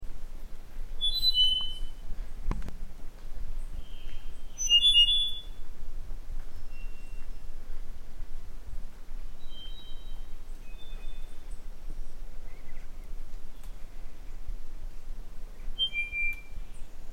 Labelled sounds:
Black-faced Solitaire (Myadestes melanops)
- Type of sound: song
- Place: Cerro Santiago, Panama
- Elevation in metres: 1700
- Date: 2010-04-17 12:00